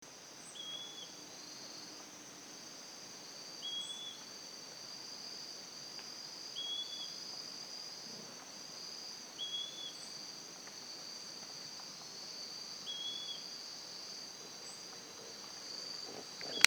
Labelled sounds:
Western Wood Pewee (Contopus sordidulus)
- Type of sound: song
- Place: Reserva Natural de las Aves El Pangán, Carretera a Barbacoas, Junin, Nariño., Colombia
- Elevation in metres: 1100
- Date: 2020-02-19 08:18
- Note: Grabadora Sony ICD-PX470, Borde Carretera lindero sector vereda Junín